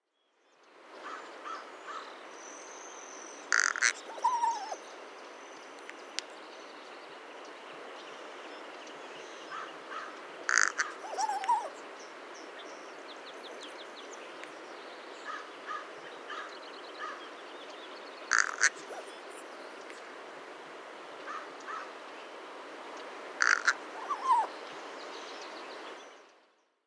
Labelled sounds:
American Crow (Corvus brachyrhynchos)
- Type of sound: song
- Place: Moraine Park, Rocky Mountain National Park, Larimer, Colorado, United States
- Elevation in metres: 2500
- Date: 2008-05-29 08:00
- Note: Solo bird giving soft whisper song from top of tree; same individual as XC114554